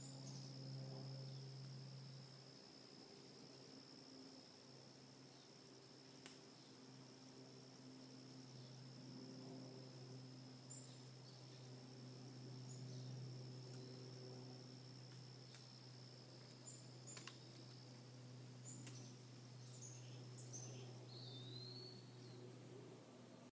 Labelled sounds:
Eastern Wood Pewee (Contopus virens)
- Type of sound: call